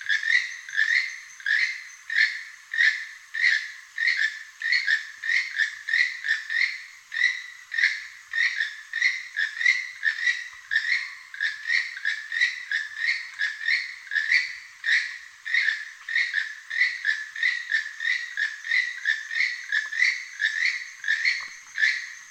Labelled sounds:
Keel-billed Toucan (Ramphastos sulfuratus)
- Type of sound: song